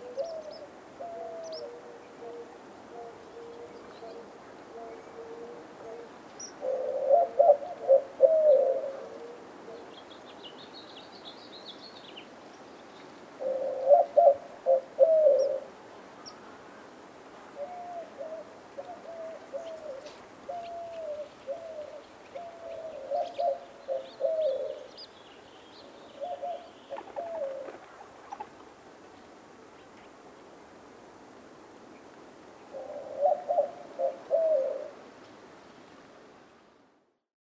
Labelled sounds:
White-winged Dove (Zenaida asiatica)
- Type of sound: song